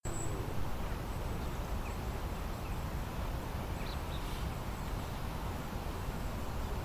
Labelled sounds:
Richard's Pipit (Anthus richardi)
- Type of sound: flight call
- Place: Kwintelooijen (near Rhenen), Rhenen, Utrecht, Netherlands
- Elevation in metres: 30
- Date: 2020-10-22 08:19
- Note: De vogel vloog over de telpost tijdens een trektelling